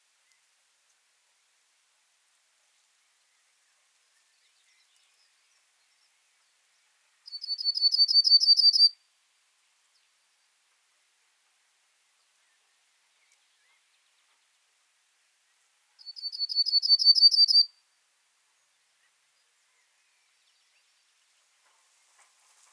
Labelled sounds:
Yellowhammer (Emberiza citrinella)
- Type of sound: song